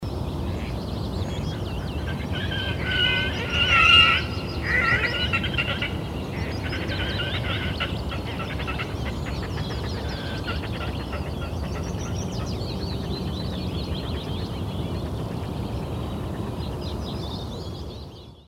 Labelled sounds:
Red-necked Grebe (Podiceps grisegena)
- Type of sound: call
- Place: Porsemosen, Denmark
- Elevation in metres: 10
- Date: 2009-04-29 06:00